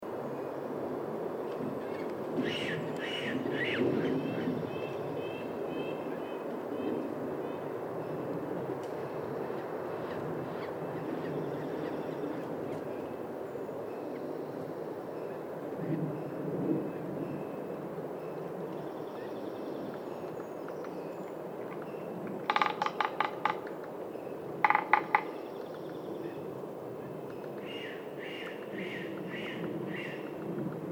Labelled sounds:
Williamson's Sapsucker (Sphyrapicus thyroideus)
- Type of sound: call, drumming
- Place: Calaveras Big Trees, Calaveras County, California, United States
- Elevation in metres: 1400
- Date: 2015-03-19 08:16
- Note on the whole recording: calls and drumming during interaction between pair of WISAs